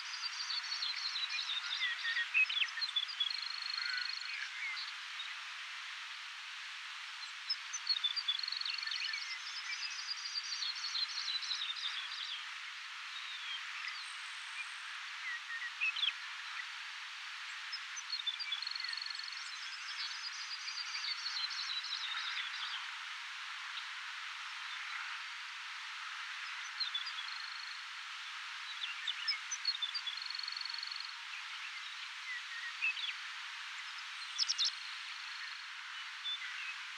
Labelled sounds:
Sprague's Pipit (Anthus spragueii)